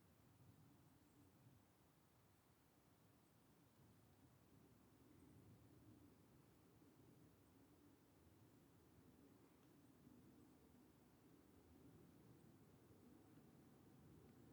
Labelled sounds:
Coal Tit (Periparus ater)
- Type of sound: song